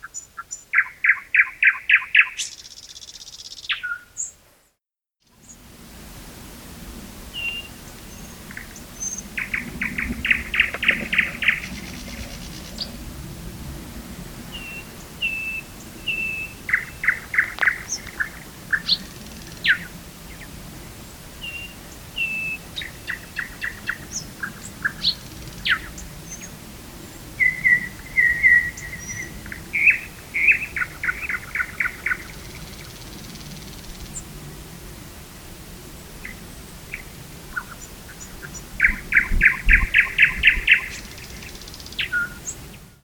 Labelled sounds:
Thrush Nightingale (Luscinia luscinia)
- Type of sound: song